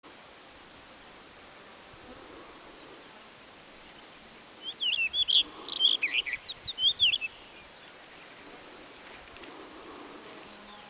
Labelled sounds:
Common Rock Thrush (Monticola saxatilis)
- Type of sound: song
- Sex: male
- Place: Zhanakorgan District, Kyzylorda Province, Kazakhstan
- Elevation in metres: 360
- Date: 2014-05-03 09:00